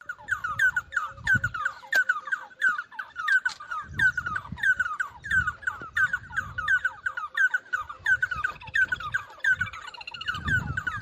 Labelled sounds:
Red-and-yellow Barbet (Trachyphonus erythrocephalus)
- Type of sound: duet, song
- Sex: female, male
- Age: adult
- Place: Lake Eyasi, Mang'ola, Karatu, Arusha Region, Tanzania
- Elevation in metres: 1000
- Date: 2022-12-12 6:57
- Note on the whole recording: two birds dueting near the road while others were heard responding in the nearby bushes